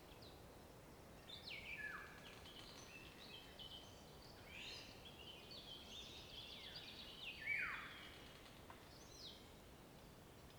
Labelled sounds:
Eurasian Golden Oriole (Oriolus oriolus)